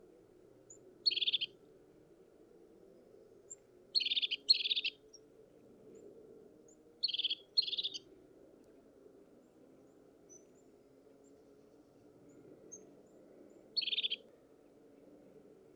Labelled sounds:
European Crested Tit (Lophophanes cristatus)
- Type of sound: call
- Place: Le Beausset, Var, Provence-Alpes-Côte d'Azur, France
- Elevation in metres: 360
- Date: 2018-03-31 11:00